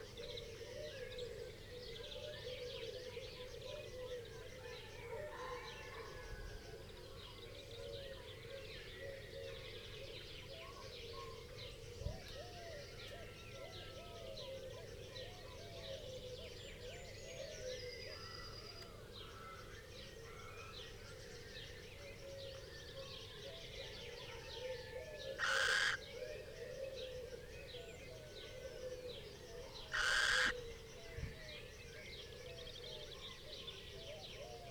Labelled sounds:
Little Owl (Athene noctua)
- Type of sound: call